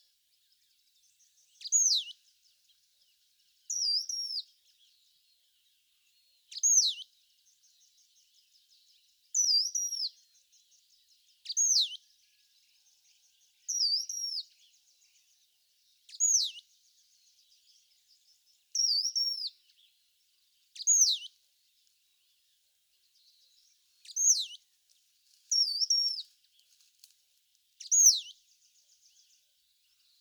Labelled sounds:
Greenish Elaenia (Myiopagis viridicata)
- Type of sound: dawn song